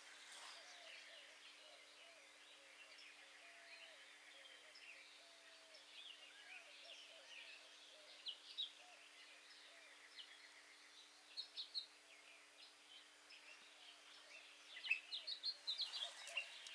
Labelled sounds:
Ash-throated Flycatcher (Myiarchus cinerascens)
- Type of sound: call